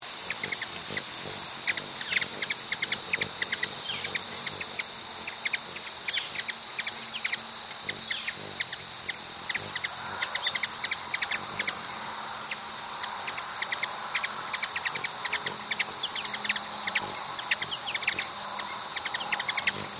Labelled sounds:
Ruby-throated Hummingbird (Archilochus colubris)
- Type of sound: call
- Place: Tama (near Burlington), Des Moines, Iowa, United States
- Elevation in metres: 220
- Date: 2020-09-23 13:30
- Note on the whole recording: About 2m away near feeders, multiple birds